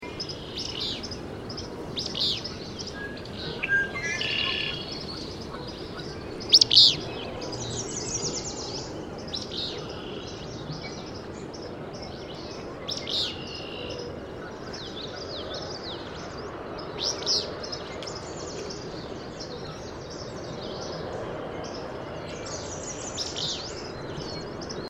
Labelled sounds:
Willow Flycatcher (Empidonax traillii)
- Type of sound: song
- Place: Pelee (near Leamington), Essex County, Ontario, Canada
- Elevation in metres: 180
- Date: 2019-05-17 14:00